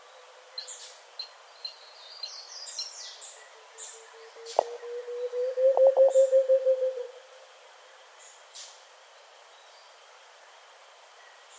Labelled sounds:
Variegated Antpitta (Grallaria varia)
- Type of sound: song